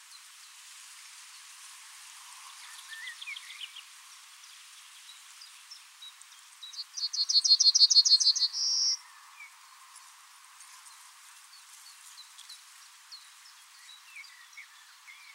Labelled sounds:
Yellowhammer (Emberiza citrinella)
- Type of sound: song